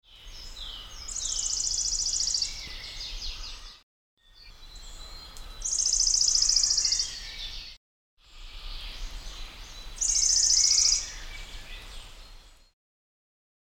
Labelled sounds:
Wood Warbler (Phylloscopus sibilatrix)
- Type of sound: song
- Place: Gmina Dzierzgowo, mławski, mazowieckie, Poland
- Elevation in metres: 180
- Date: 2018-05-25 06:00